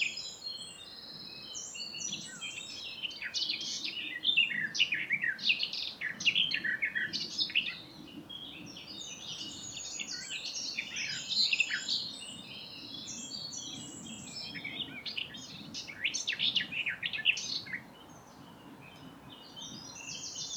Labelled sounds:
Garden Warbler (Sylvia borin)
- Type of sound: song